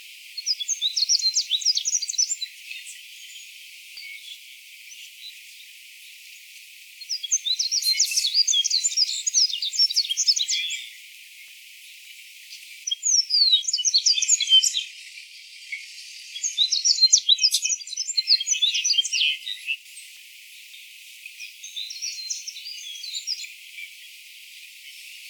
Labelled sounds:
Southern Citril (Crithagra hyposticta)
- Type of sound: song
- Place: Ngorongoro, Arusha Region, Tanzania
- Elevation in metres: 2400
- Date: 2018-06-09 10:30
- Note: At the top of the crater, in the forest area. Sounds good for Southern Citril (Crithagra hyposticta). What do you think ? Bernard According to James Bradley and Peter Boesman, Southern Citril is most likely but Western Citril is also possible